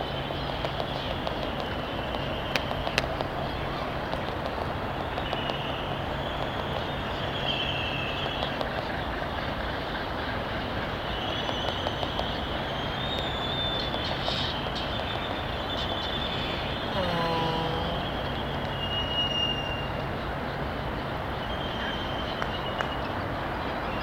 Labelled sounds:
Laysan Albatross (Phoebastria immutabilis)